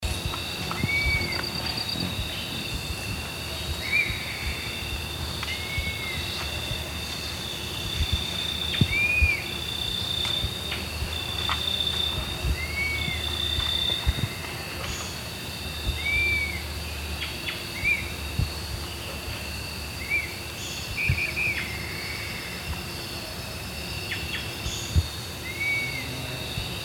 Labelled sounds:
Dusky-capped Flycatcher (Myiarchus tuberculifer)
- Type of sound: call, dawn song, calls and dawn song
- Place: Magdalena: San Lorenzo ridge, Sierra Nevada de Santa Marta, Colombia
- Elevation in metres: 1850
- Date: 2007-02-04 18:10